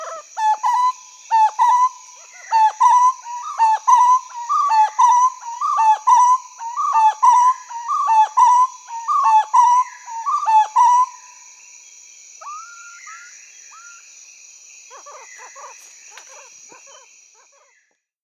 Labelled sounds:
Starred Wood Quail (Odontophorus stellatus)
- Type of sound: song
- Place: Reserva Natural Palmarí, Rio Javarí, AM, Brazil
- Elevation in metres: 80
- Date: 2018-09-05 06:30